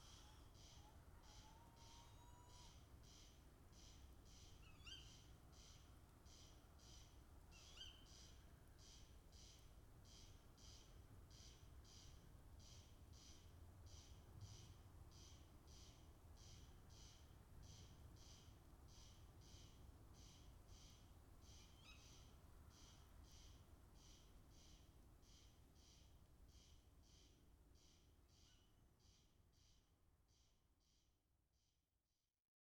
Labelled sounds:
Tawny Owl (Strix aluco)